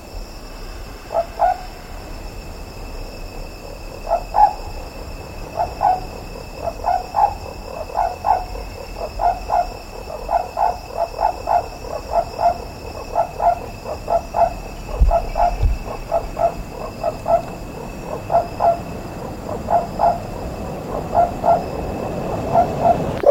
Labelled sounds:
Christmas Boobook (Ninox natalis)
- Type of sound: song